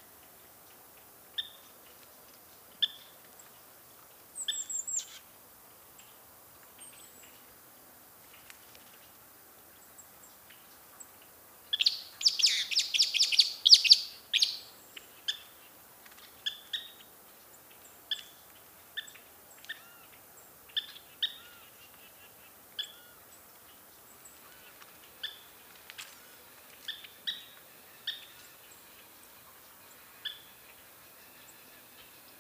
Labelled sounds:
Couch's Kingbird (Tyrannus couchii)